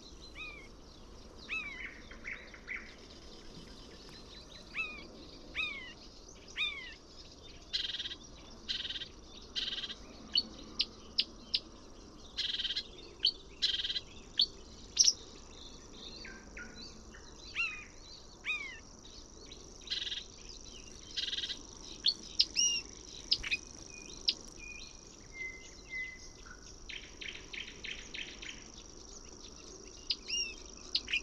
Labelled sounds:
Marsh Warbler (Acrocephalus palustris)